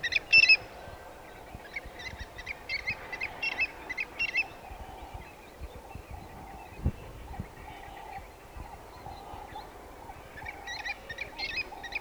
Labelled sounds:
Orange River Francolin (Scleroptila gutturalis)
- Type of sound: call